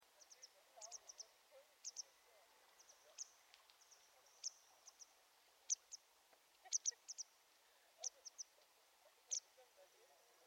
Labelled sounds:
Grey Wagtail (Motacilla cinerea)
- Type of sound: call
- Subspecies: cinerea
- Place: Khurkh Bird Ringing Station, Binder, Khentii, Mongolia
- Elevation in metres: 1100
- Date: 2022-08-27 06:00